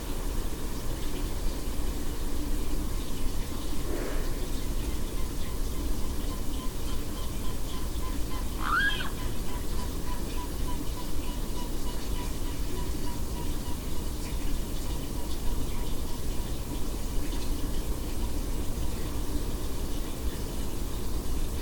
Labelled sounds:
Mute Swan (Cygnus olor)
- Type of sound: nocturnal flight call
- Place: West Ealing, Greater London, England, United Kingdom
- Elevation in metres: 40
- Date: 2021-10-23 02:07
- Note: Single call and wingbeats